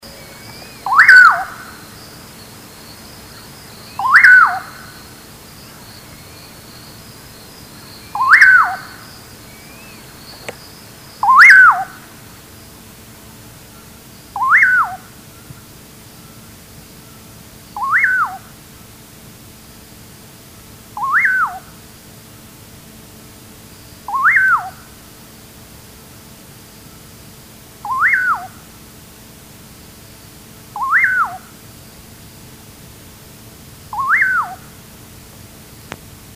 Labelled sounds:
Pauraque (Nyctidromus albicollis)
- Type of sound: song
- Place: Usina Zillo Lorenzetti - Quatá, Sao Paulo State, Brazil
- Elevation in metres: 550
- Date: 2006-09-29 06:00